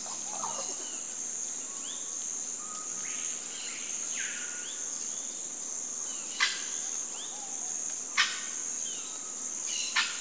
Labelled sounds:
Crested Oropendola (Psarocolius decumanus)